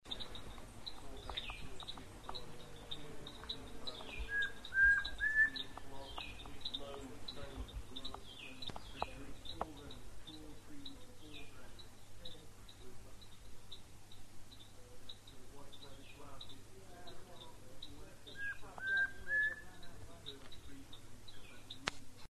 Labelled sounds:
Rusty-tinged Antpitta (Grallaria przewalskii)
- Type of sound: song
- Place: Abra Patricia, Amazonas, Peru
- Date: 2004-12-11 09:00